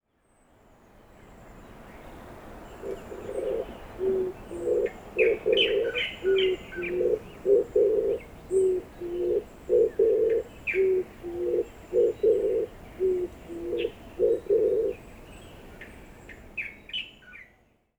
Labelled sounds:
Oriental Turtle Dove (Streptopelia orientalis)
- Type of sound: song
- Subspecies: orientalis
- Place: Sheshan National Forest Park, Shanghai, China
- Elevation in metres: 30
- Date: 2024-02-09 06:33